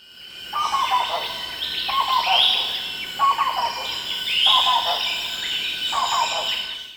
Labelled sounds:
Red-bearded Bee-eater (Nyctyornis amictus)
- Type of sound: song
- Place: Kubah National Park, waterfall trail, Sarawak, Malaysia
- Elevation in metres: 340
- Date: 2014-05-24 07:30